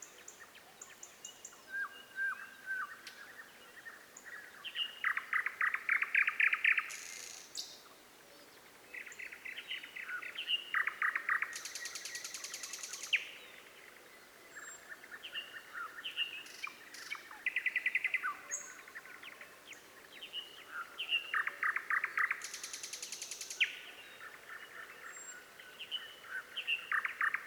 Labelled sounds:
Thrush Nightingale (Luscinia luscinia)
- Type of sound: song